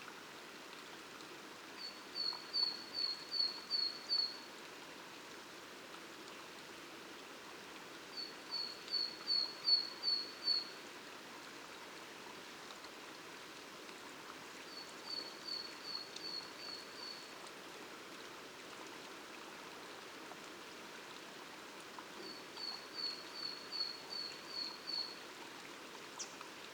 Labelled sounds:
Green-backed Tit (Parus monticolus)
- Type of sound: song